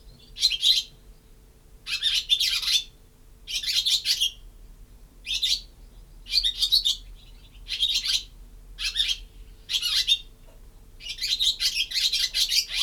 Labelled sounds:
Barn Swallow (Hirundo rustica)
- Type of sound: call